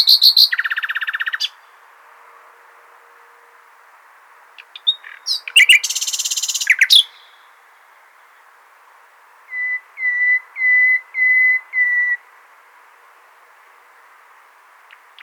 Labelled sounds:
Common Nightingale (Luscinia megarhynchos)
- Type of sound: song